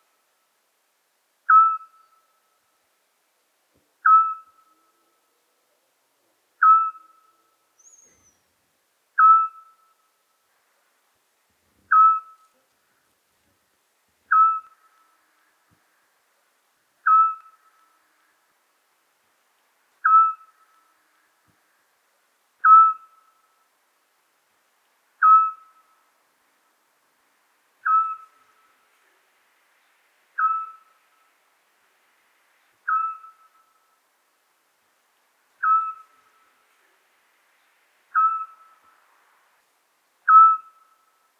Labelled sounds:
Eurasian Scops Owl (Otus scops)
- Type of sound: song